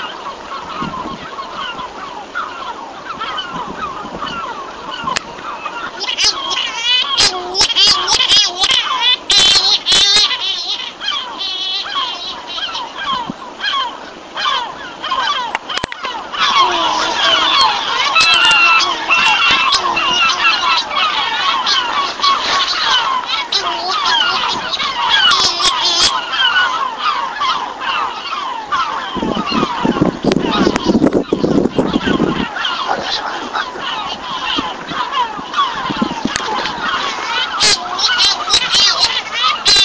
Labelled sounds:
Cory's Shearwater (Calonectris borealis)
- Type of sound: song